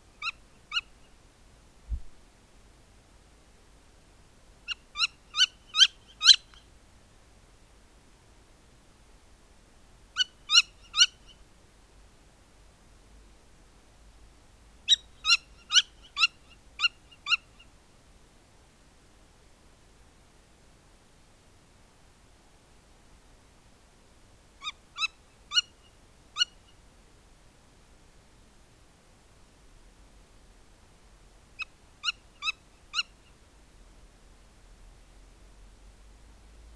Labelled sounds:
Tawny Owl (Strix aluco)
- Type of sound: alarm call